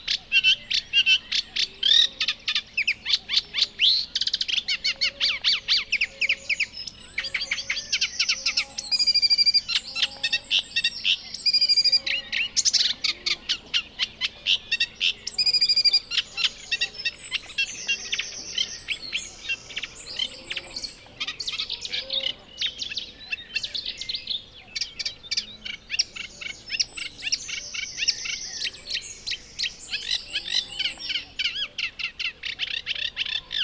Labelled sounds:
Eurasian Reed Warbler (Acrocephalus scirpaceus)
- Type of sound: song